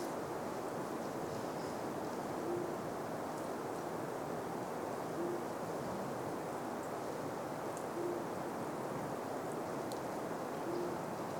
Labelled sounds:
Long-eared Owl (Asio otus)
- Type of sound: song